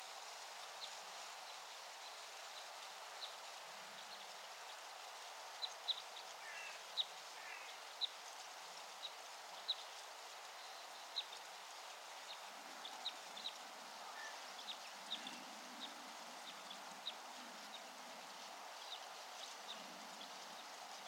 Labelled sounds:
Red Crossbill (Loxia curvirostra)
- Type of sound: flight call
- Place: Arrondissement du Mans (near Neuville-sur-Sarthe), Sarthe, Pays de la Loire, France
- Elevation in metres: 120
- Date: 2023-10-14 10:00